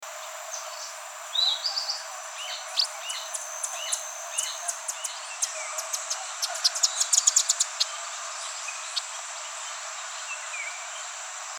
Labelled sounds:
Golden-hooded Tanager (Stilpnia larvata)
- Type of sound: call
- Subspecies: fanny
- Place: Lower Valle de Anchicaya, off Valle del Cauca, Colombia
- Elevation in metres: 600
- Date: 2017-09-17 08:53